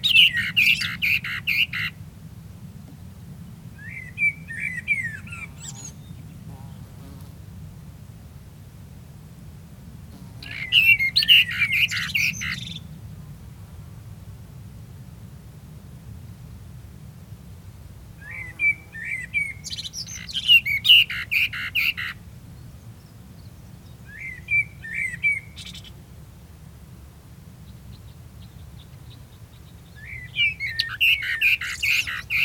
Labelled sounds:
Western Orphean Warbler (Curruca hortensis)
- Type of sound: song